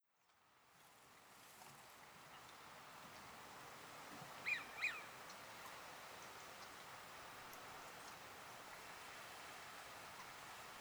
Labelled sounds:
Eurasian Wigeon (Mareca penelope)
- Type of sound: call
- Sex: male
- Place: Sentina Natural Regional Reserve, San Benedetto del Tronto, AP, Italy
- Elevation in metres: 0
- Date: 2018-11-14 16:00
- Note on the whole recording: SNR 24dB (ISO/ITU) Two males in a pond, together with few Mallards and Shovelers